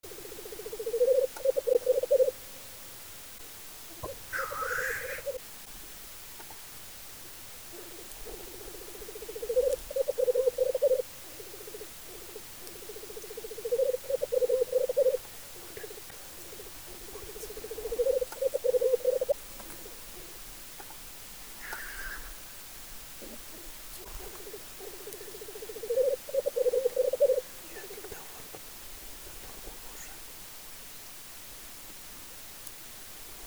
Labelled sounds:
Black Grouse (Lyrurus tetrix)
- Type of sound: song
- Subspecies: tetrix
- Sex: male
- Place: Kiknursky District, Kirovskaya oblast, Russian Federation
- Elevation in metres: 140
- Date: 2014-10-26 08:30